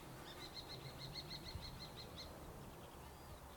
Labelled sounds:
Common Kestrel (Falco tinnunculus)
- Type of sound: call
- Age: adult
- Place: Boismont, Somme, Hauts-de-France, France
- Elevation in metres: 10
- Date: 2022-05-28 12:15